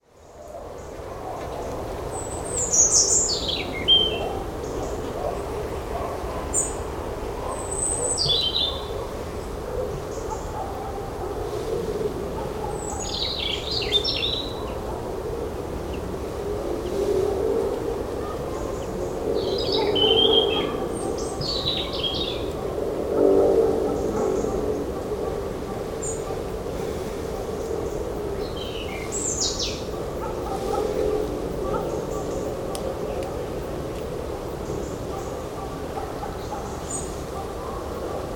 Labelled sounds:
European Robin (Erithacus rubecula)
- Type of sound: call, song
- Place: Mestrino, Provincia di Padova, Veneto, Italy
- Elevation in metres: 20
- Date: 2020-10-10 16:53